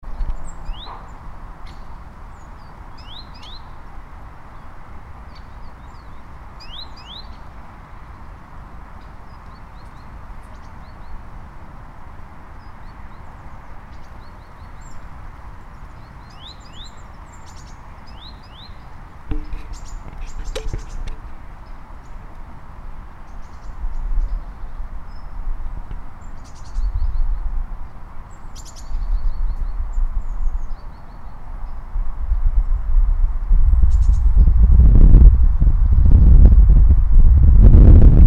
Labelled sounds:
Great Tit (Parus major)
- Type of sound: call
- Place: Groningen, Groningen, Groningen, Netherlands
- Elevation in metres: 0
- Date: 2015-11-05 15:30